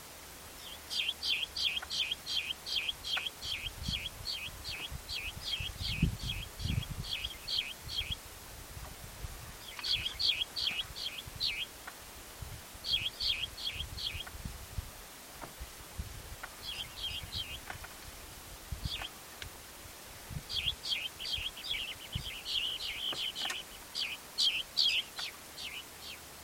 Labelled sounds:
Sickle-winged Chat (Emarginata sinuata)
- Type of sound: call
- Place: Cradock, Stormberg District, Eastern Cape, South Africa
- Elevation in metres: 1200
- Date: 2017-09-09 10:00